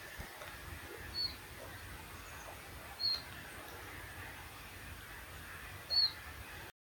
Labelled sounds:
Common Chiffchaff (Phylloscopus collybita)
- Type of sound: call
- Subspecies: tristis
- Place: Älvkarleby Municipality, Uppsala län, Sweden
- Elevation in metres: 0
- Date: 2020-10-10 08:00